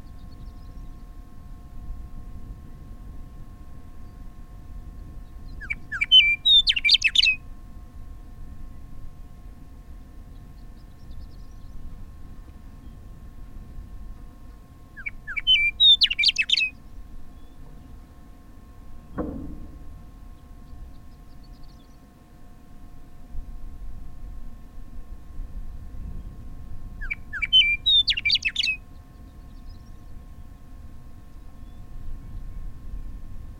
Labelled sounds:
Western Meadowlark (Sturnella neglecta)
- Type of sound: song